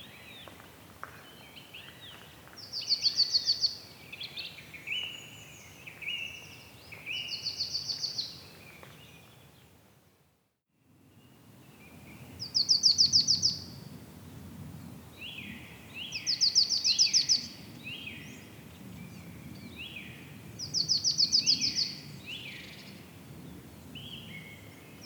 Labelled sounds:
Marsh Tit (Poecile palustris)
- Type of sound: song